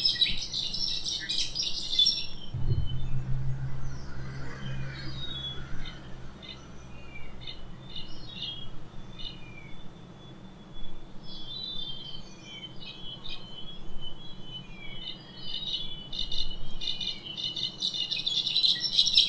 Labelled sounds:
Brown-backed Solitaire (Myadestes occidentalis)
- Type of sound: song